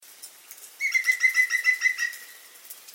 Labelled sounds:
Levaillant's Woodpecker (Picus vaillantii)
- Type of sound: song
- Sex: male
- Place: Al Haouz, Marrakech-Tensift-Al Haouz, Morocco
- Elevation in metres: 2200
- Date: 2017-03-24 17:18
- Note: A brief snippet of song from a male perched on top of a telegraph pole in dull and wet conditions. Recording extracted from video footage taken on a Sony Cyber-shot RX100 - videograbs can be viewed here